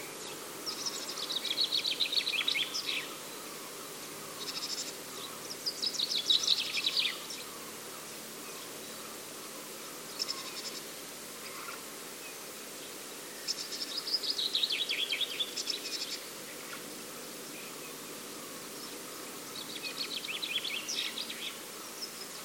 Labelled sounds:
Common Chaffinch (Fringilla coelebs)
- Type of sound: song
- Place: Straumsbukta SNI, Norway
- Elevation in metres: 10
- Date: 2014-04-07 04:30
- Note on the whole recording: BT-EM172 mic (Stereo setup) PIP Plug-in Power mounted in parabola. Recorded all night with Zoom H4n